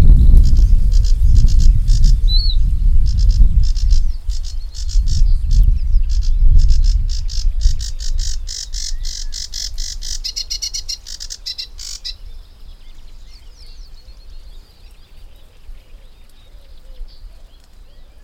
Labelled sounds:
Sedge Warbler (Acrocephalus schoenobaenus)
- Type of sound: song